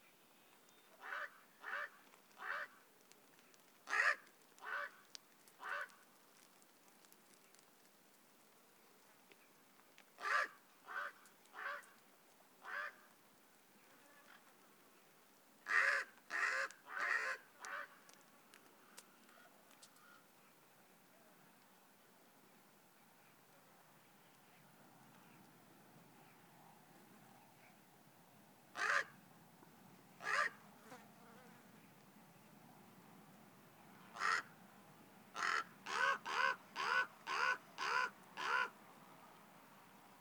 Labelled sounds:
Brown-necked Raven (Corvus ruficollis)
- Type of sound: call
- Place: Kanshengel (Quarry no. 3), Kazakhstan
- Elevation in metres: 410
- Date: 2022-06-16 10:11